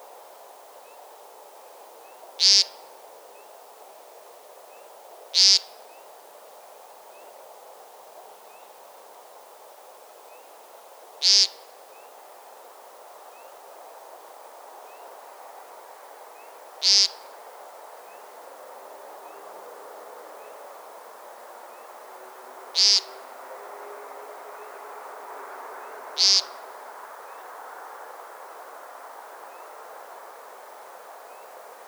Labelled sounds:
American Woodcock (Scolopax minor)
- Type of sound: call